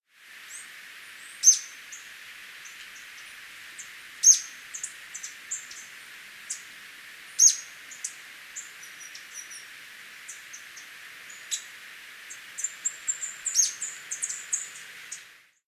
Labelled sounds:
Inca Flycatcher (Leptopogon taczanowskii)
- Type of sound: call
- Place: Manu Andean Slope, Cuzco, Peru
- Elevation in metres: 1000
- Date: 2009-07-31 09:00
- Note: ID certainty 100%. (Archiv. tape 547 side A track 89 seq. A)